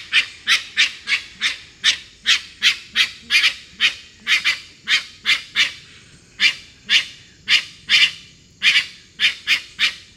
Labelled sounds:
Grey-winged Trumpeter (Psophia crepitans)
- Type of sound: call